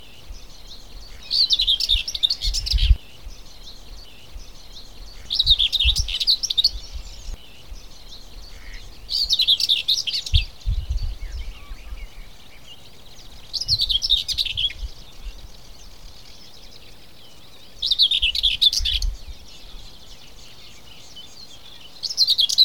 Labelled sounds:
Common Whitethroat (Curruca communis)
- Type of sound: song
- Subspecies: communis
- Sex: male
- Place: Lexmond, Vijfheerenlanden, Utrecht, Netherlands
- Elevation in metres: 0
- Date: 2022-05-06 9:15